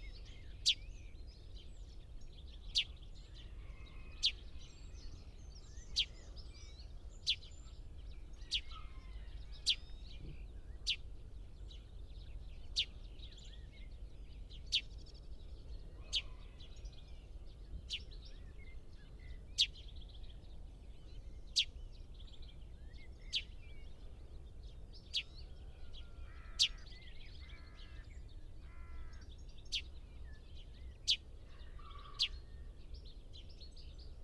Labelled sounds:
Eurasian Tree Sparrow (Passer montanus)
- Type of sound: call